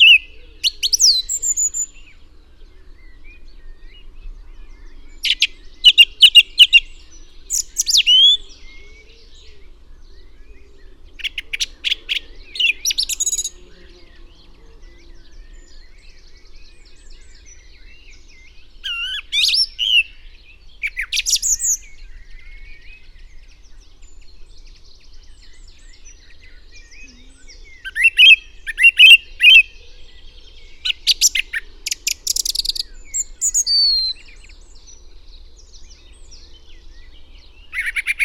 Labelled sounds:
Song Thrush (Turdus philomelos)
- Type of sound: song